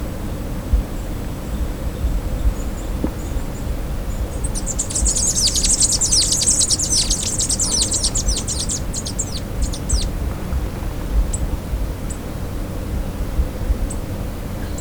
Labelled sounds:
White-browed Conebill (Conirostrum ferrugineiventre)
- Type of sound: song
- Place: Keara, La Paz, BO, Bolivia
- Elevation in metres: 4100
- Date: 2006-09-30
- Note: Habitat: Polylepis. Weather: Cold, overcast. Perch height: 2m. Distance to observer: 8m. Id-ed by: Voice+Sight. Sex of main vocalizer: M. Number vocalizing: 2